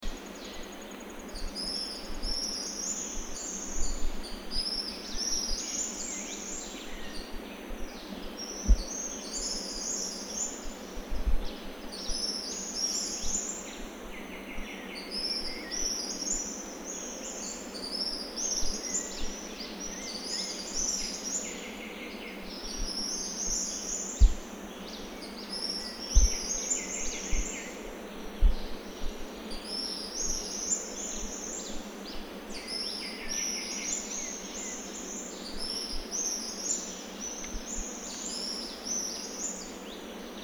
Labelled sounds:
Tropical Kingbird (Tyrannus melancholicus)
- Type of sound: song
- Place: Três Lagoas, Mato Grosso do Sul, Brazil
- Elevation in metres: 320
- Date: 2012-11-25 05:30
- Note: FNJV 30002 - Casa da Floresta